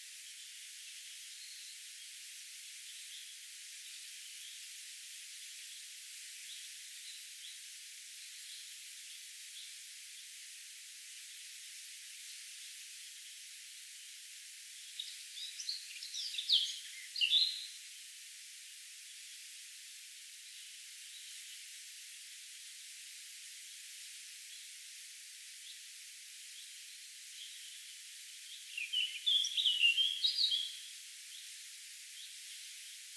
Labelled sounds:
Eurasian Blackcap (Sylvia atricapilla)
- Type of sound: song